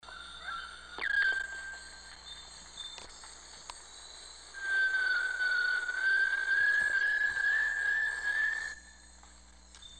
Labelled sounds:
Variegated Tinamou (Crypturellus variegatus)
- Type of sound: song
- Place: Cristalino Jungle Lodge, MT, Brazil
- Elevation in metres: 250
- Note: One complete song. Rochas Trail